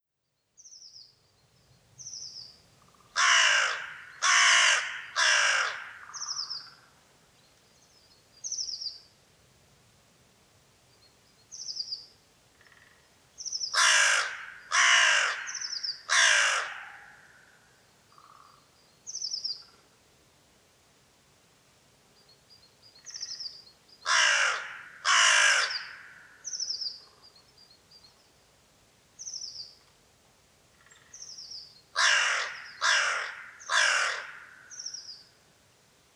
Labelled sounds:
Hooded Crow (Corvus cornix)
- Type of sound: call
- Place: Umeå stad, Västerbottens län, Sweden
- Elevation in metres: 10
- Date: 2022-02-28 07:00